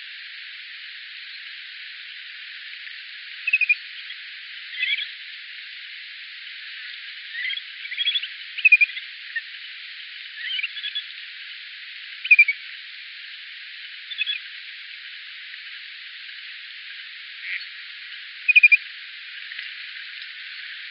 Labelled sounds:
Little Grebe (Tachybaptus ruficollis)
- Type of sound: call